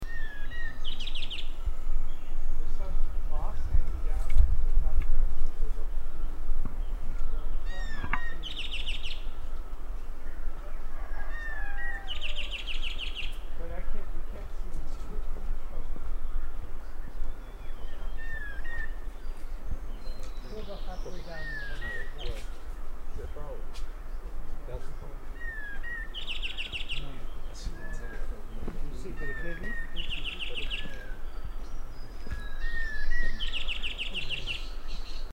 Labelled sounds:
Hoary-throated Barwing (Actinodura nipalensis)
- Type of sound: call
- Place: Eaglenest Wildlife Sanctuary, Arunachal Pradesh, India
- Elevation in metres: 2150
- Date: 2011-04-16 16:05